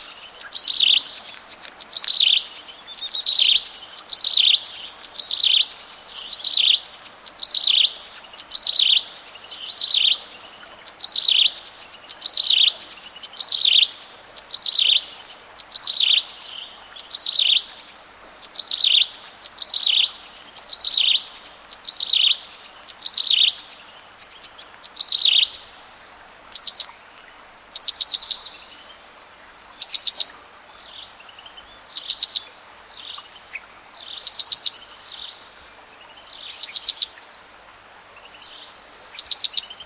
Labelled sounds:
Yellow-bellied Prinia (Prinia flaviventris)
- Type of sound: song